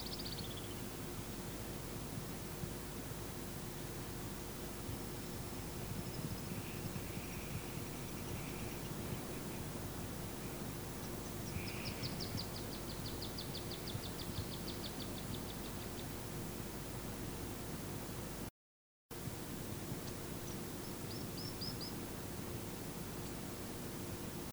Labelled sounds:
Stripe-crowned Spinetail (Cranioleuca pyrrhophia)
- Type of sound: call